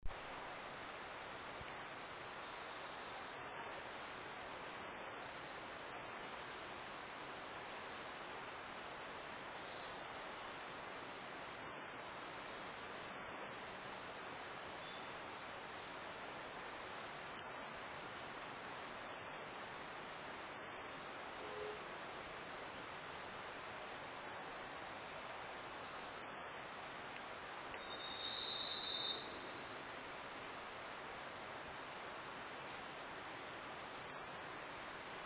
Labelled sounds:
Pygmy Cupwing (Pnoepyga pusilla)
- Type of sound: Song
- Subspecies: rufa
- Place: Gunung Gede National Park, Java, Indonesia
- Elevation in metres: 1700
- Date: 2009-10-17 17:56